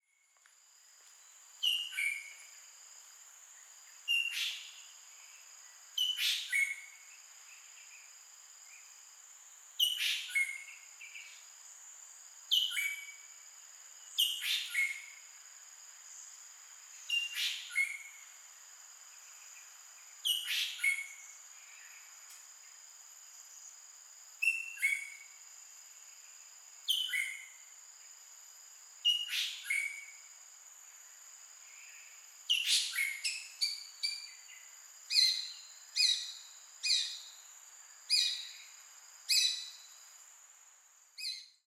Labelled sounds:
Crow-billed Drongo (Dicrurus annectens)
- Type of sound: call, subsong
- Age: juvenile
- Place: BirdLife International (Asia) Office, Singapore
- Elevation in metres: 10
- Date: 2022-02-11 14:00